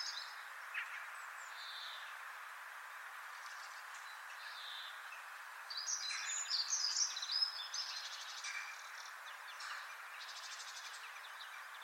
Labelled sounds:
Dunnock (Prunella modularis)
- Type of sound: song